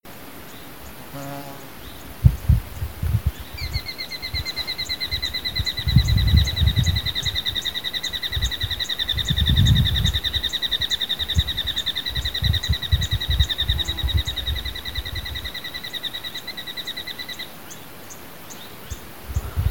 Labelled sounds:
Paramillo Tapaculo (Scytalopus canus)
- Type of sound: song
- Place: Dusky-starfrontlet Reserve. Urrao. Antioquia, Colombia
- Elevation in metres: 3500
- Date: 2018-12-29 09:27